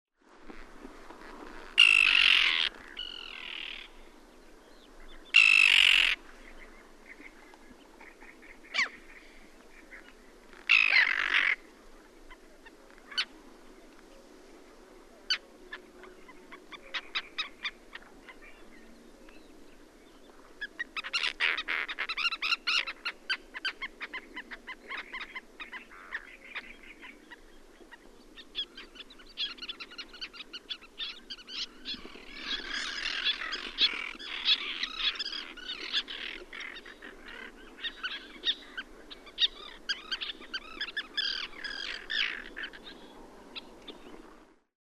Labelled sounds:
Common Tern (Sterna hirundo)
- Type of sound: call
- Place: Korghalzyn, Kazakhstan
- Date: 2023-05-28 14:00